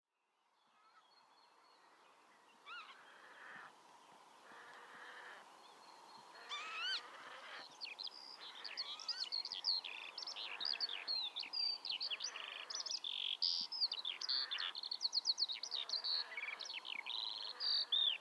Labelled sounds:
Eurasian Skylark (Alauda arvensis)
- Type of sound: song
- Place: Sandemar, Sweden
- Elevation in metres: 10
- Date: 2022-05-29 11:30